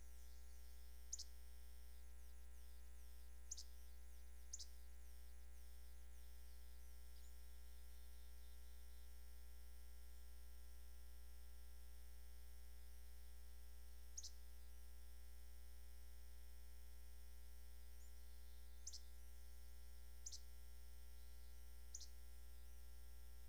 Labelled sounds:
Least Flycatcher (Empidonax minimus)
- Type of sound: song